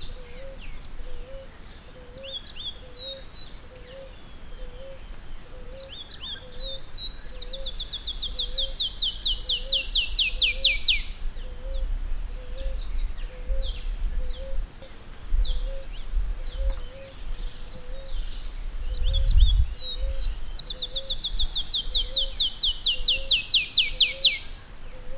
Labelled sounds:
Buff-rumped Warbler (Myiothlypis fulvicauda)
- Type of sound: song